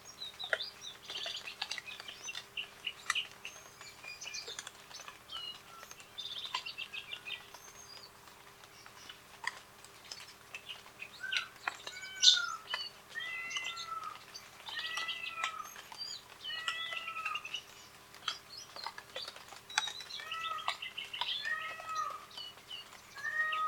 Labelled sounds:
Brown-streaked Flycatcher (Muscicapa williamsoni)
- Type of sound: subsong